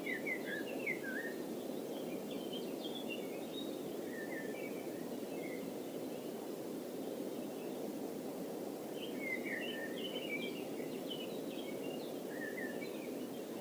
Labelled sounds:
Common Blackbird (Turdus merula)
- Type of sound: song